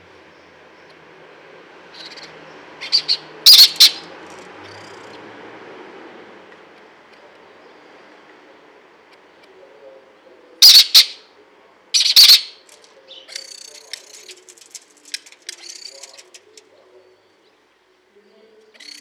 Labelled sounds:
Lesser Kestrel (Falco naumanni)